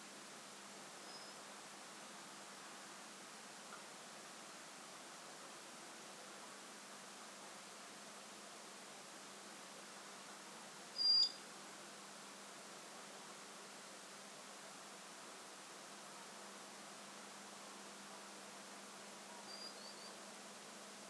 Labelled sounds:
Common Sandpiper (Actitis hypoleucos)
- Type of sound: call, nocturnal flight call
- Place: Knott End-on-Sea, Fylde, Lancashire, England, United Kingdom
- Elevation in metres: 0
- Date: 2017-05-09 23:32